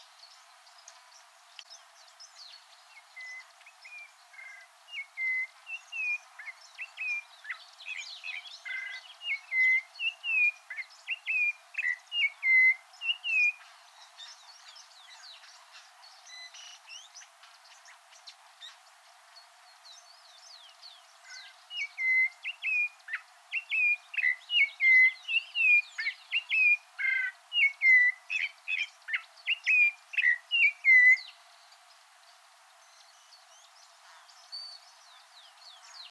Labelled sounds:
Rufous-bellied Thrush (Turdus rufiventris)
- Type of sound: song